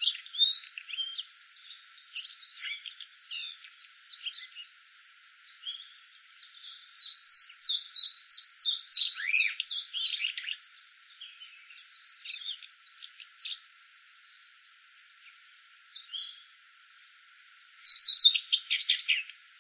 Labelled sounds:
Common Redstart (Phoenicurus phoenicurus)